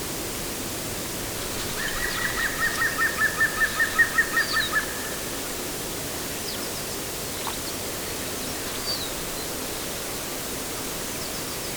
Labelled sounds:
European Green Woodpecker (Picus viridis)
- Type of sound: song
- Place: Tärnan, Uppland, Sweden
- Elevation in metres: 70
- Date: 2017-03-24 09:00
- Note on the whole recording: Still having diffuculties telling the laughter calls of Green and Black woodpecker apart (Picus viridis/Dryocopus martius). Is it Green woodpecker followed by Black woodpecker or is it Black woodpecker followed by Black woodpecker? Note that the two birds are heard simultanously at 01:06, so it's definitely two different individuals